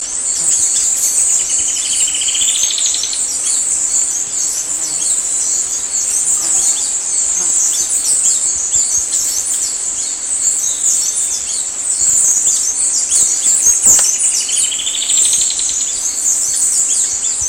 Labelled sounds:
Striped Woodcreeper (Xiphorhynchus obsoletus)
- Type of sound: song
- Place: Caño Colorado, Monagas 0 -, Venezuela
- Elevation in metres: 20
- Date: 1994-05-22